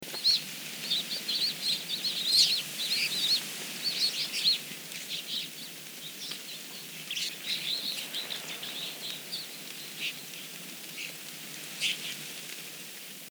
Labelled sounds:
Brown-capped Rosy Finch (Leucosticte australis)
- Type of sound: call
- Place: The Fawn Brook Inn, Allenspark, Boulder County, Colorado, United States
- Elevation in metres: 2600
- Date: 2017-01-02 08:38